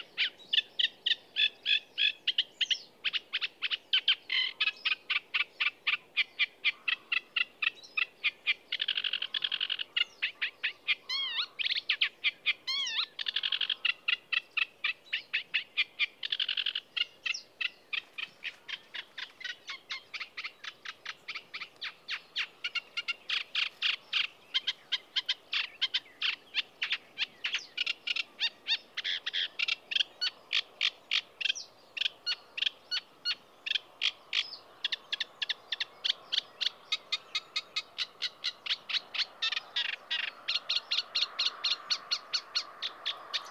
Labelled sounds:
Eurasian Reed Warbler (Acrocephalus scirpaceus)
- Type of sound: song